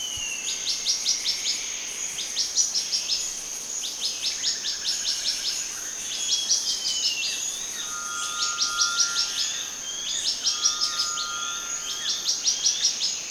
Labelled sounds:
Plain Xenops (Xenops minutus)
- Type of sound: song